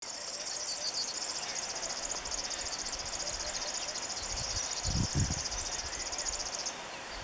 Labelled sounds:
River Warbler (Locustella fluviatilis)